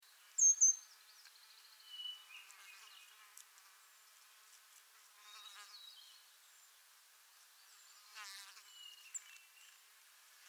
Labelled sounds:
Brown Creeper (Certhia americana)
- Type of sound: call
- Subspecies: montana
- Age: adult
- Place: Clark Peak area, Pinaleño Mountains, Graham County, Arizona, United States
- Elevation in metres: 2700
- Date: 2020-06-11 08:51
- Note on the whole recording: one of two birds, carrying food while foraging some more, giving doubled call notes, which I have heard here before, and not from albescens to the south